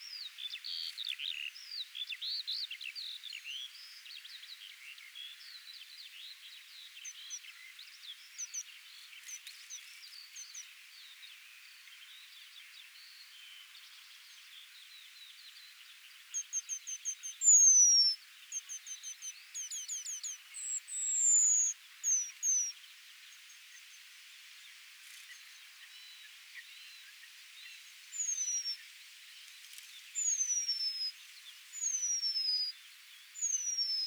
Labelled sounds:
Eurasian Penduline Tit (Remiz pendulinus)
- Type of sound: song